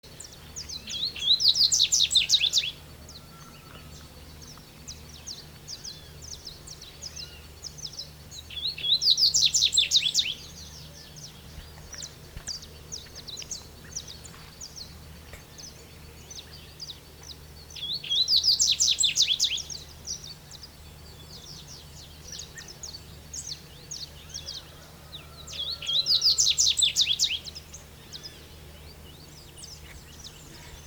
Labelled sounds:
Yellow-bellied Seedeater (Sporophila nigricollis)
- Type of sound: song
- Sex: male
- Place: Palestina, Caldas, Colombia
- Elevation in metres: 1067
- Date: 2011-10-25 05:52